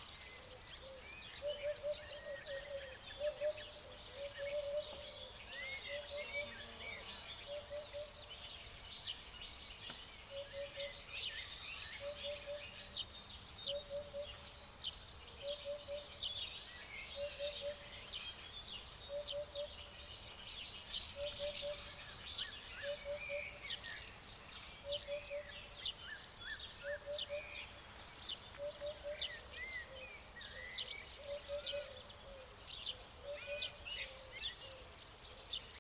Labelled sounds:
Eurasian Hoopoe (Upupa epops)
- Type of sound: song